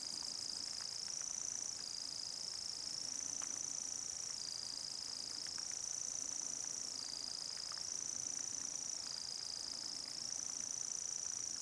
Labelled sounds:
Common Grasshopper Warbler (Locustella naevia)
- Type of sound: song